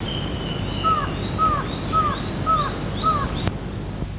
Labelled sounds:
White-shouldered Antshrike (Thamnophilus aethiops)
- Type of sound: song
- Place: Cocha Cashu Biological Station, Manu National Park, Peru
- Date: 2001-08-17
- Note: 1 burst of 5 notes, last of series of three bursts with 2 and 4 notes. Habitat: Evergreen lowland forest, Flood plain forest. Ref: CC3A04